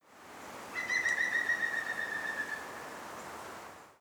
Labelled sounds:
Iberian Green Woodpecker (Picus sharpei)
- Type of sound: song
- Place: Puilaurens, Aude, Occitanie, France
- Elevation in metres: 850
- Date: 2021-01-16 15:30